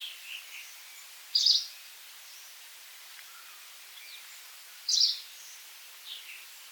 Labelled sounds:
Two-barred Warbler (Phylloscopus plumbeitarsus)
- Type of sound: call
- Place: Nameri National Park, India
- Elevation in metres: 100
- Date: 2015-12-27 08:00